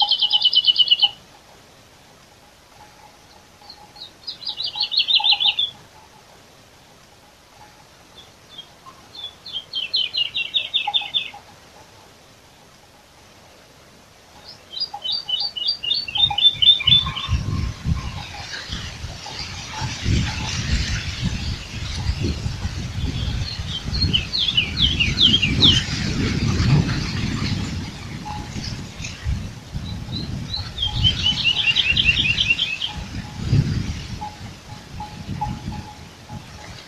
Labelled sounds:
Woodlark (Lullula arborea)
- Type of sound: song